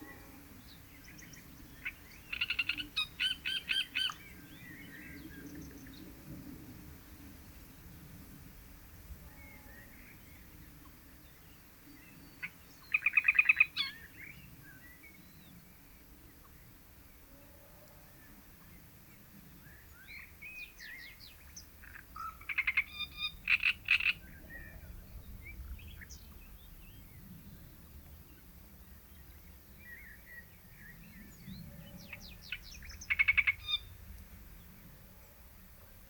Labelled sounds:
Great Reed Warbler (Acrocephalus arundinaceus)
- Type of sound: song